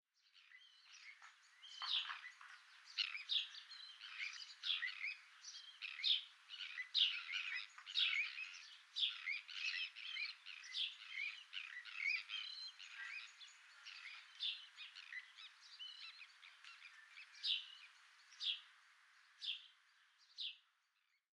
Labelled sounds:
Sandwich Tern (Thalasseus sandvicensis)
- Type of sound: flight call
- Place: Burgh-Haamstede, Schouwen-Duiveland, Zeeland, Netherlands
- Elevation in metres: 0
- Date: 2017-07-16 20:04